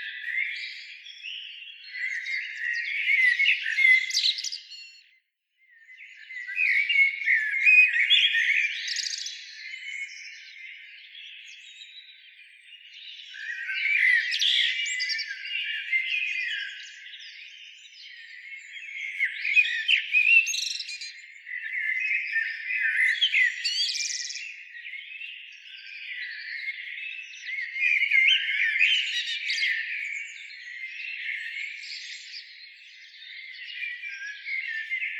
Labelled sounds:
Common Blackbird (Turdus merula)
- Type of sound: song